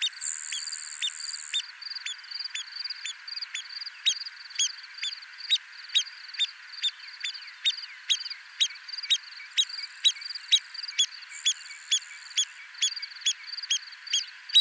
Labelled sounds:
Spotted Sandpiper (Actitis macularius)
- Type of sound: alarm call